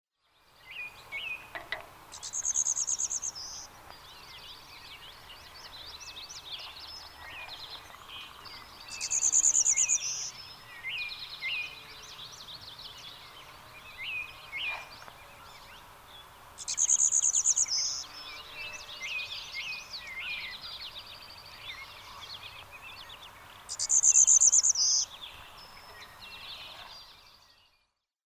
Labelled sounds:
Golden-winged Warbler (Vermivora chrysoptera)
- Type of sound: song
- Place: Coberly Sods, Randolph Co., West Virginia, United States
- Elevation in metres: 860
- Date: 2010-05-02 6:10